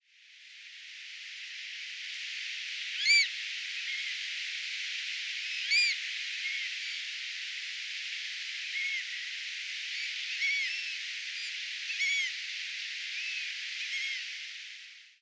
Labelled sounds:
American Oystercatcher (Haematopus palliatus)
- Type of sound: call
- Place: Playa Las Machas, Arica, Región de Arica y Parinacota, Chile
- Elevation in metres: 10
- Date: 2019-08-04 16:00